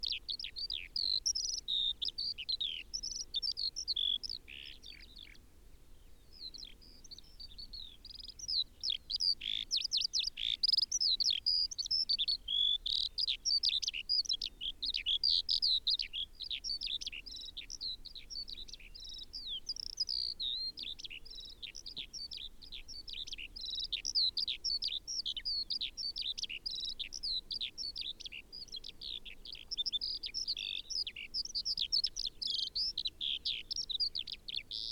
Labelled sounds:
Eurasian Skylark (Alauda arvensis)
- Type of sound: song
- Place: Ryedale District (near West Heslerton), North Yorkshire, England, United Kingdom
- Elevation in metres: 120
- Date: 2015-06-15 07:05